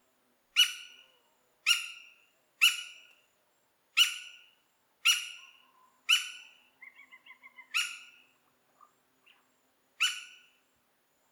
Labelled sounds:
Greater Yellownape (Chrysophlegma flavinucha)